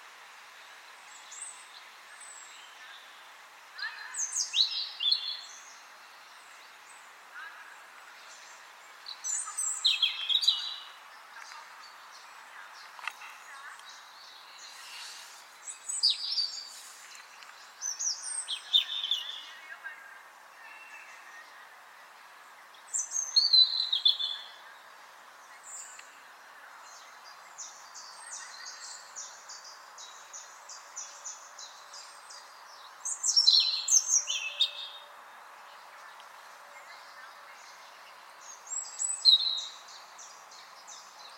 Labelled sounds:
European Robin (Erithacus rubecula)
- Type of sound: song